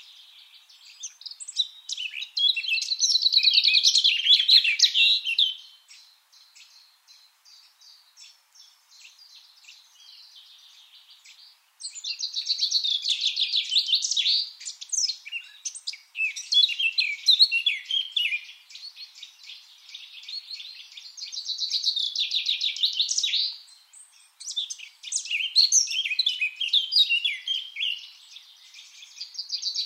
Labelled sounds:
Eurasian Blackcap (Sylvia atricapilla)
- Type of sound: song